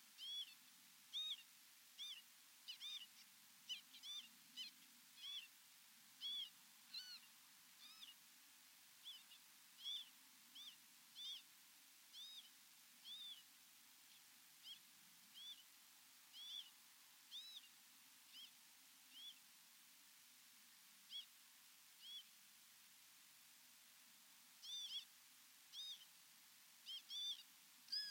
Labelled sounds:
Northern Lapwing (Vanellus vanellus)
- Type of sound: alarm call